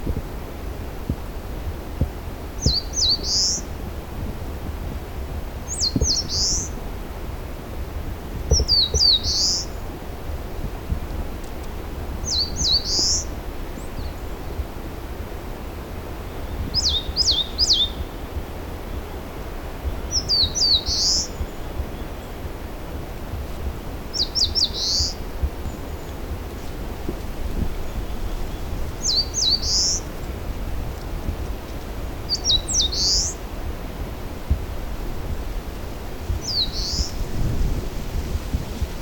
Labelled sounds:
Eastern Crowned Warbler (Phylloscopus coronatus)
- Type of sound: song
- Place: Tochigi Prefecture (near Nasu-machi), Tochigi-ken, Japan
- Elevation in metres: 950
- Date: 2017-05-02 17:00